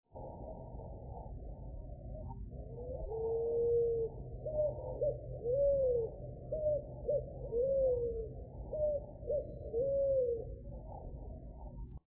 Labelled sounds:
Picazuro Pigeon (Patagioenas picazuro)
- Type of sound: song
- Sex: female, male
- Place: Estancia La Candelaria, Lobos, Buenos Aires, Argentina
- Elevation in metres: 30
- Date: 1978-09-23 11:30
- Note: Song of a pigeon, presumably a male. The species become abundant in La Candelaria after 1975